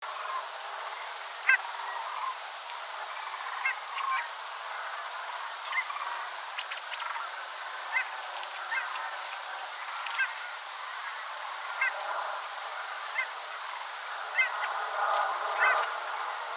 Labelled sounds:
Cackling Goose (Branta hutchinsii)
- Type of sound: call
- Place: NW Oak Island Rd, Sauvie Island, Multnomah County, Oregon, United States
- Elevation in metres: 10
- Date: 2019-11-06 11:55